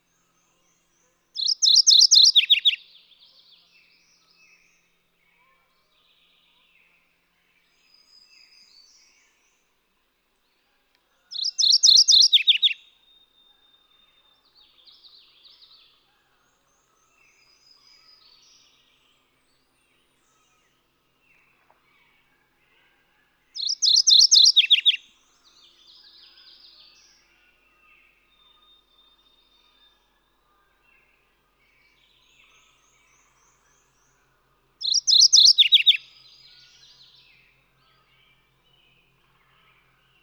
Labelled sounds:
Mourning Warbler (Geothlypis philadelphia)
- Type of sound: song